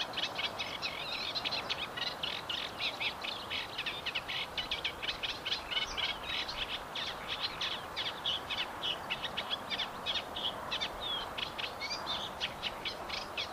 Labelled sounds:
African Reed Warbler (Acrocephalus baeticatus)
- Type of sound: song